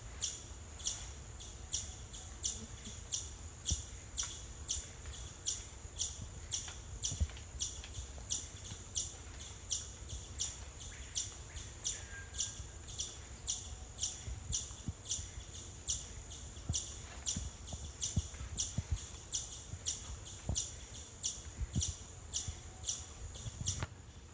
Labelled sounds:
Long-tailed Hermit (Phaethornis superciliosus)
- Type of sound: song